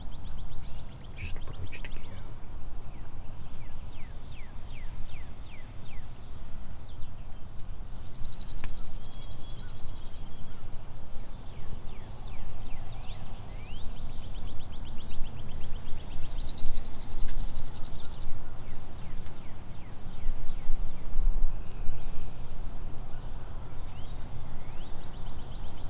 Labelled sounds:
Chipping Sparrow (Spizella passerina)
- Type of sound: song